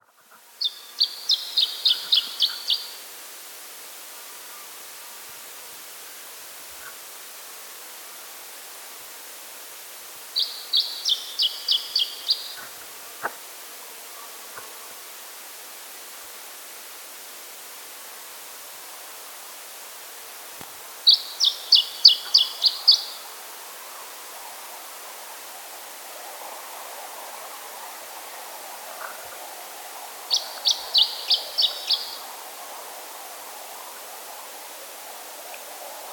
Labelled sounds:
Canary Islands Chiffchaff (Phylloscopus canariensis)
- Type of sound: song
- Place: Orotava Valley (near Los Realejos), Santa Cruz de Tenerife, Canarias, Spain
- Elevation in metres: 1100
- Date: 2017-04-09 11:05